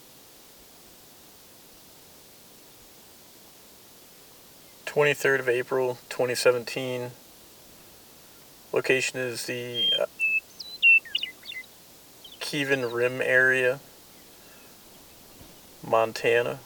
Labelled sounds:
Western Meadowlark (Sturnella neglecta)